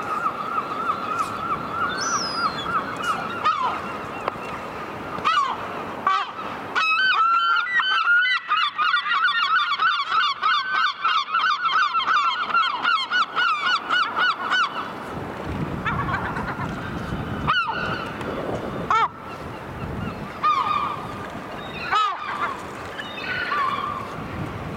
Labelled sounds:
European Herring Gull (Larus argentatus)